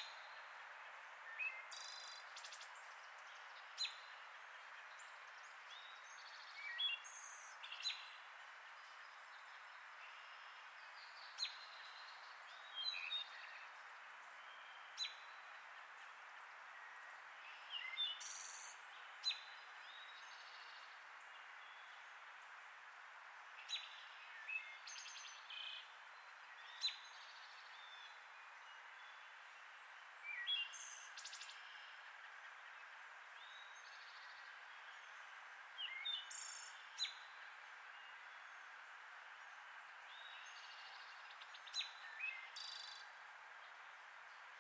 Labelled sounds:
Wood Thrush (Hylocichla mustelina)
- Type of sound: song